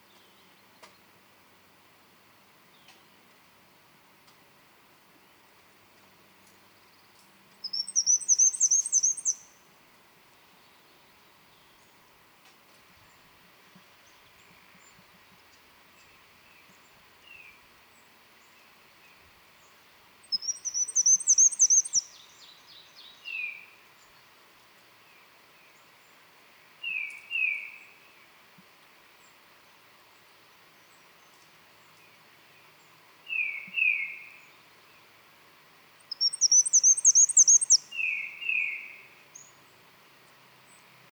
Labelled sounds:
Black-and-white Warbler (Mniotilta varia)
- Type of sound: song